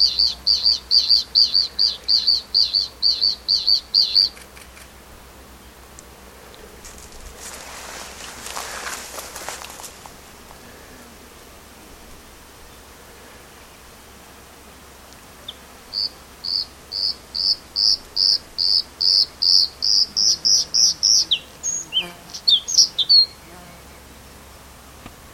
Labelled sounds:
Bluethroat (Luscinia svecica)
- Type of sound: song